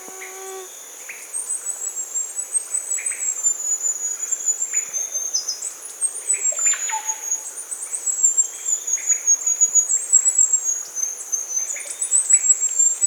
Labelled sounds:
Golden-eyed Flowerpiercer (Diglossa glauca)
- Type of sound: song
- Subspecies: tyrianthina
- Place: Nuevo Mundo, Resguardo Indígena Jardín de la Sierra, Orito, Putumayo, Colombia
- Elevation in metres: 1200
- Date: 2019-01-02 16:30